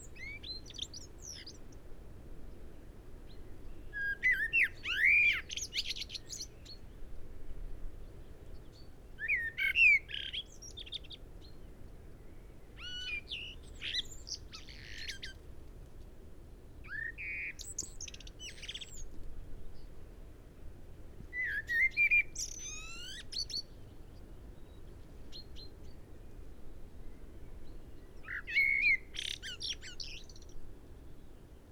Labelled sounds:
Common Blackbird (Turdus merula)
- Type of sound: song